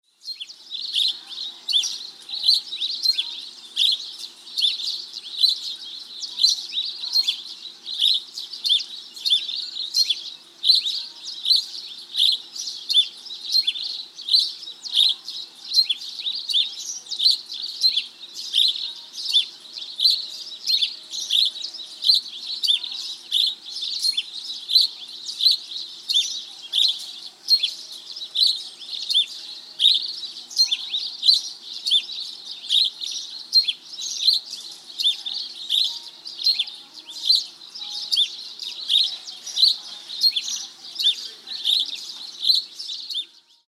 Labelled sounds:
Cape Sparrow (Passer melanurus)
- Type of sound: song
- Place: Langebaan Country Estate, Western Cape, South Africa
- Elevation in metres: 10
- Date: 2017-09-30 05:30
- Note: Singing from a small ornamental palm tree, about 2.5 m, at first light